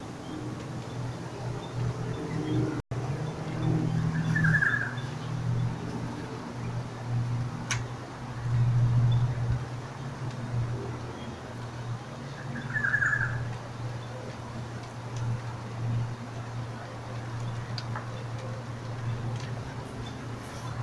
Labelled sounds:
Olive-backed Oriole (Oriolus sagittatus)
- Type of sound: flight call, song
- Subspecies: sagittatus
- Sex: male
- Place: Faulconbridge, Blue Mountains City Council, New South Wales, Australia
- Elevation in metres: 480
- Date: 2018-11-17 15:12
- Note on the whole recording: Silenced some noise. Recorded on a deck at the back of the house, about 5-10 m above ground. This is typical dry sclerophyll forest on a ridge with eucalypts and casuarinas dominating the canopy. There are intermittent creeks (more like ponds along the creekline as of Nov 2018) at the valley bottoms east and west about 200 m away